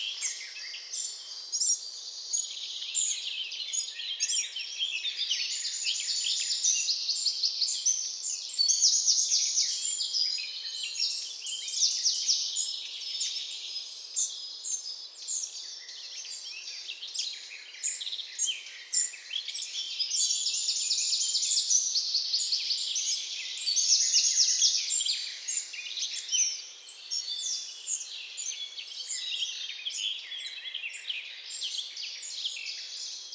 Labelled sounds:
Spotted Flycatcher (Muscicapa striata)
- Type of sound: song
- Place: Ville-d'Avray, Hauts-de-Seine, Île-de-France, France
- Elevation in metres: 130
- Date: 2020-05-06 07:00